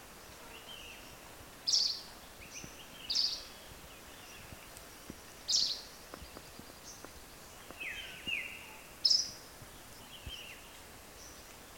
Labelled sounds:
Two-barred Warbler (Phylloscopus plumbeitarsus)
- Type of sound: call
- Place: Sabsadao Station, Thablan National Park, Thailand
- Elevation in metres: 280
- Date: 2014-03-11 10:30
- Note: One a few m up in tree. In open forest with tall trees in grassland, east of ranger station